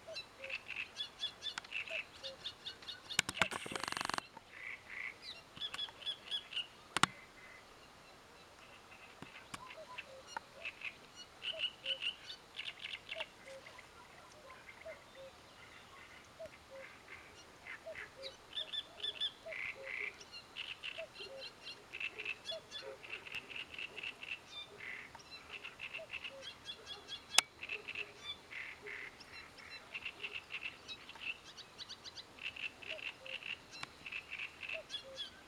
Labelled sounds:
Great Reed Warbler (Acrocephalus arundinaceus)
- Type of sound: song